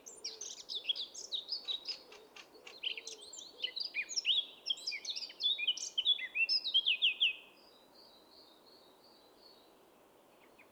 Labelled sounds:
Eurasian Blackcap (Sylvia atricapilla)
- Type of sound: song